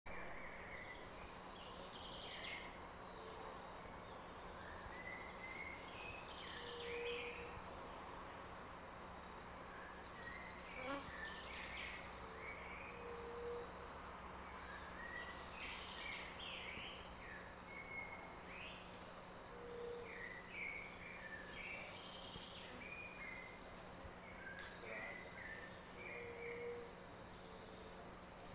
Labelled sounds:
Grey-fronted Dove (Leptotila rufaxilla)
- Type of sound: song
- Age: adult
- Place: Poço Preto trail, Iguaçu NP, Parana state, Brazil
- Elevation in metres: 220
- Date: 2020-10-17 08:30